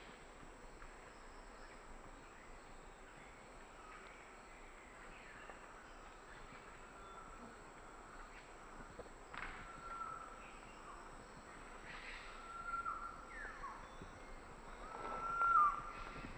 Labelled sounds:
Pavonine Quetzal (Pharomachrus pavoninus)
- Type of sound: song
- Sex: male
- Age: adult
- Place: Nueva Esperanza (near Tierra Alta), Federico Roman, Departamento de Pando, Bolivia
- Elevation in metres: 160
- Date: 2022-10-16 11:14
- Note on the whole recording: in tall terra firme forest close to stream